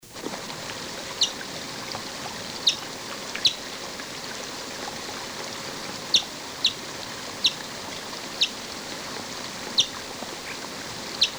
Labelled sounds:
Puna Yellow Finch (Sicalis lutea)
- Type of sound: call, calls from the ground and in flight
- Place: Bolivia Oruro: Callipampa, Bolivia
- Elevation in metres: 3680
- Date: 1984-01-06